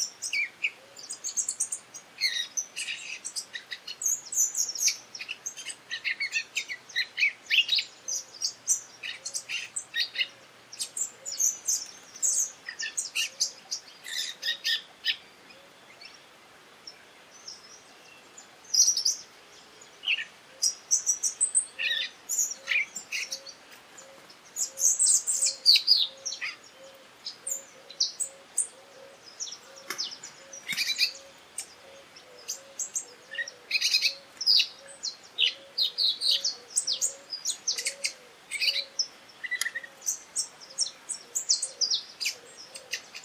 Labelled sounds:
Violaceous Euphonia (Euphonia violacea)
- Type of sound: song